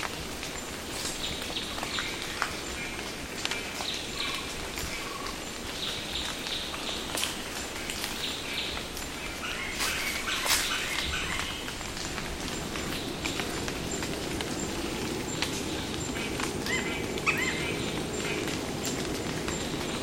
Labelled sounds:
Banded Woodpecker (Chrysophlegma miniaceum)
- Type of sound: call